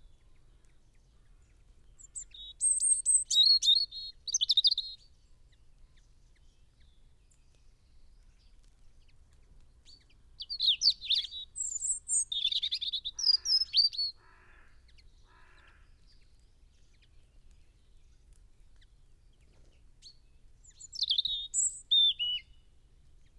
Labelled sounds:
European Robin (Erithacus rubecula)
- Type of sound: song